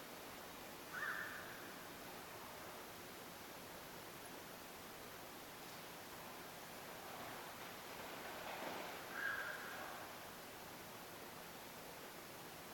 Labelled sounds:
Black-crowned Night Heron (Nycticorax nycticorax)
- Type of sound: nocturnal flight call